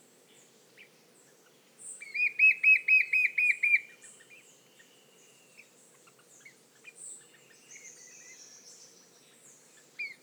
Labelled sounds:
White-shouldered Fire-eye (Pyriglena leucoptera)